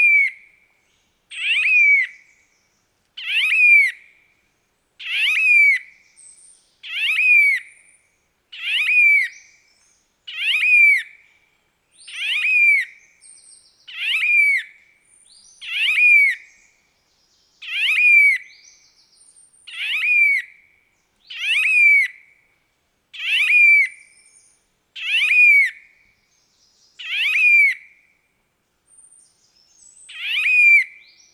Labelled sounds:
Chestnut-sided Shrike-Vireo (Vireolanius melitophrys)
- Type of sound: song